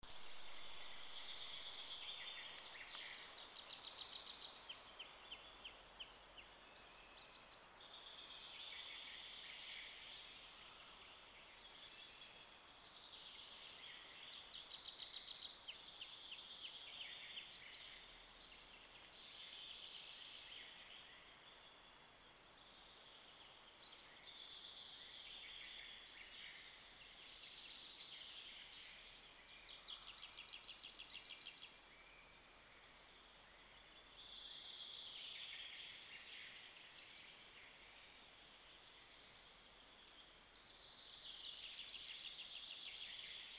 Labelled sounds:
Tree Pipit (Anthus trivialis)
- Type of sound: song
- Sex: male
- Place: Gornomariyskiy rayon, Mari El Republic, Russian Federation
- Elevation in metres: 100
- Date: 2013-04-28 05:30